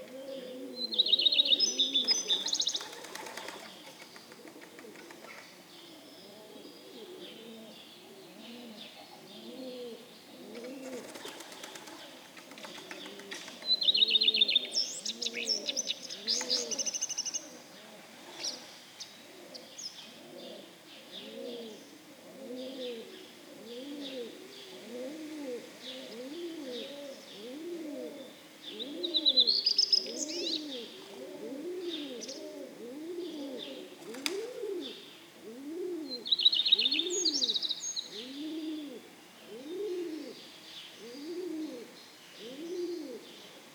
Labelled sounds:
Common Redstart (Phoenicurus phoenicurus)